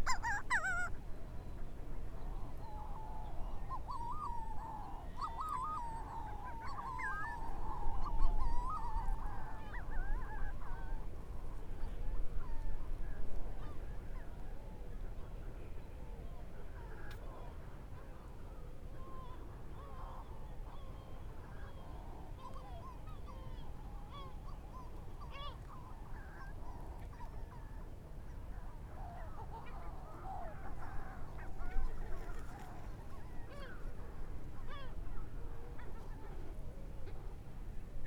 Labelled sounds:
Manx Shearwater (Puffinus puffinus)
- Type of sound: call